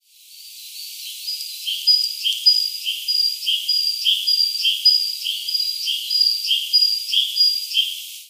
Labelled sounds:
Great Tit (Parus major)
- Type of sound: song
- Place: Riesewohld, Dithmarschen, Schleswig-Holstein, Germany
- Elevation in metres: 30
- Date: 2011-02-10